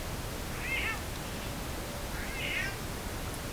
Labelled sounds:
Splendid Starling (Lamprotornis splendidus)
- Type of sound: call
- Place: Coagri, Quinhámel, Biombo, Guinea-Bissau
- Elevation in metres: 10
- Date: 2019-03-11 15:00